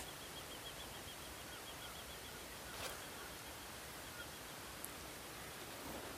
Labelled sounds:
Common Scoter (Melanitta nigra)
- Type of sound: nocturnal flight call
- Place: Selby (near North Duffield), North Yorkshire, England, United Kingdom
- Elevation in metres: 0
- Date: 2023-03-14 22:30